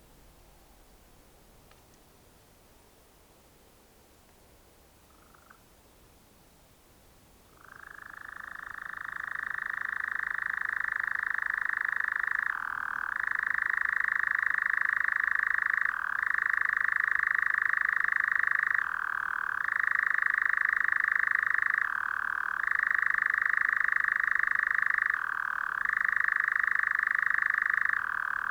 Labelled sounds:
European Nightjar (Caprimulgus europaeus)